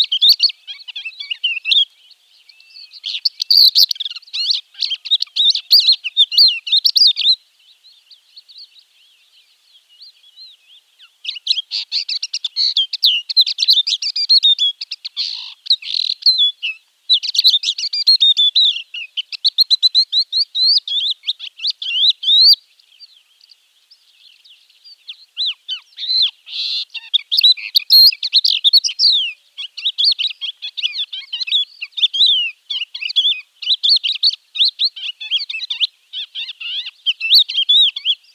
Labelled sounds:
Thekla's Lark (Galerida theklae)